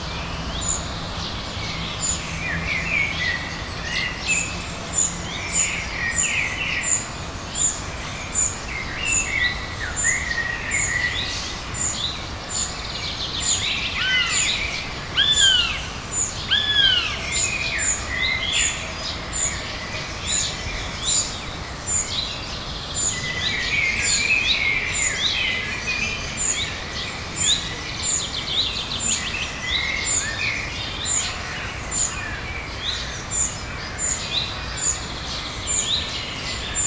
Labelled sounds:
Northern Goshawk (Accipiter gentilis)
- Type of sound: begging call